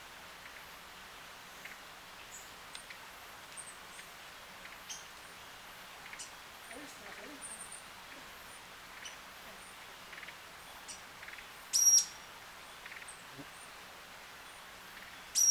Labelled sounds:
Rufous-breasted Flycatcher (Leptopogon rufipectus)
- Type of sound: song